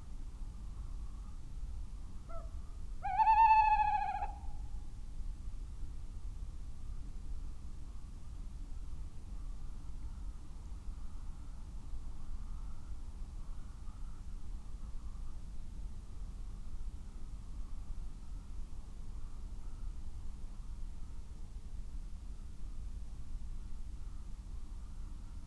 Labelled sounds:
Tawny Owl (Strix aluco)